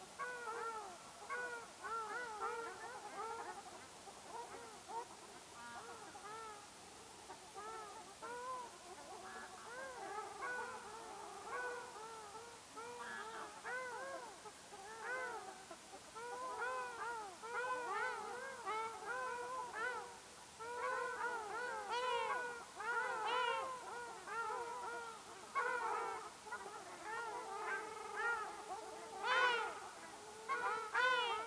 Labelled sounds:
Ruddy Shelduck (Tadorna ferruginea)
- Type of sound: call